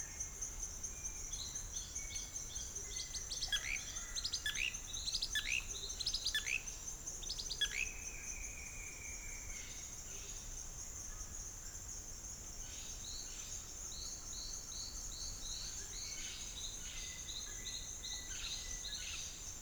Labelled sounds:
Blue-crowned Manakin (Lepidothrix coronata)
- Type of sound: song